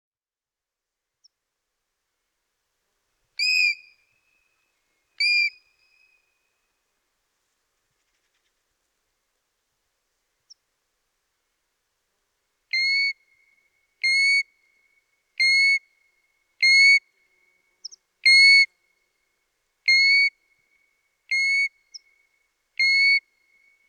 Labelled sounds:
European Golden Plover (Pluvialis apricaria)
- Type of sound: alarm call, too-ee call
- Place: Storavan, Oviken, Härjedalen, Sweden
- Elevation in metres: 850
- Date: 2022-07-29 13:12
- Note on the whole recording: SNR: 61 dB(ISO/ITU) Recorded: Recording remark: Categorization, i.e. alarm call, is based on bird behavior and the fact that the call was made on breeding grounds. It appears as if common call (i.e. heard on migration) is hard to separate from alarm call on breeding ground based on audio analysis. General observations: Alpine moor with minor bogs, close to a mountain lake. Plover flies and make the first two calls of the recording, then perches and make rest of calls. Temperature: 18°C/64.4 °F. No wind. Sound classification and rendering: Cramp, S. (ed.) (1983) The Birds of the Western Palearctic, Volume 3: Waders to Gulls. Oxford University Press, Oxford. Other distinguishable species: